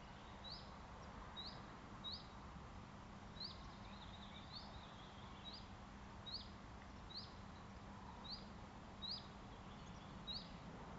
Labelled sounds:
Common Chiffchaff (Phylloscopus collybita)
- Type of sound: call